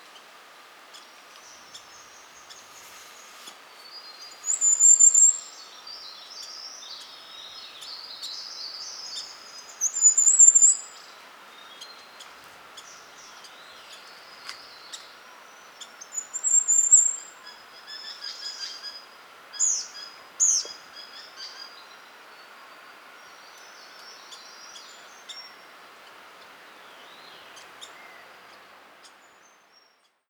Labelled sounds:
Yellow-breasted Warbler (Phylloscopus montis)